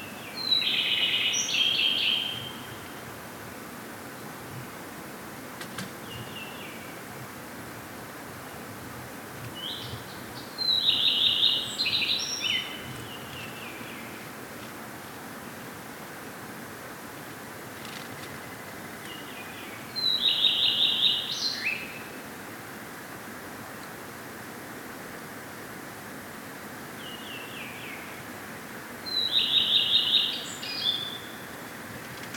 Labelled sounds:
Common Redstart (Phoenicurus phoenicurus)
- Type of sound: song